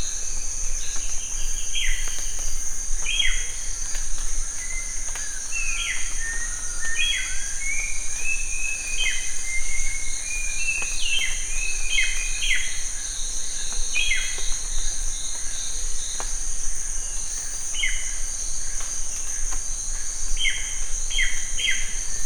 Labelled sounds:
Scarlet-rumped Cacique (Cacicus microrhynchus)
- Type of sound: song